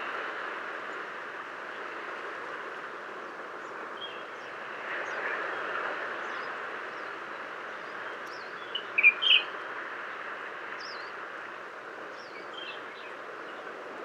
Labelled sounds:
Light-vented Bulbul (Pycnonotus sinensis)